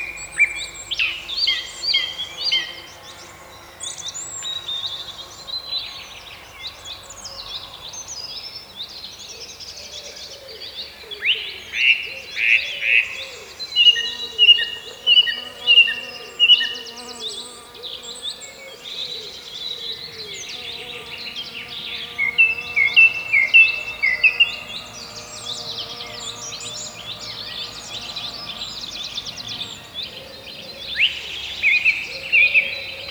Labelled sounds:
Song Thrush (Turdus philomelos)
- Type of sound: song